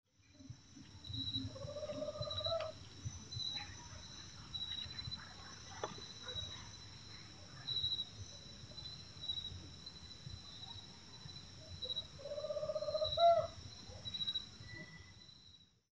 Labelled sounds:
Tropical Screech Owl (Megascops choliba)
- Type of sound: song
- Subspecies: cruciger
- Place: Los Encuentros, Yantzaza, Provincia de Zamora Chinchipe, Ecuador
- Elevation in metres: 800
- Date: 2019-12-24 23:00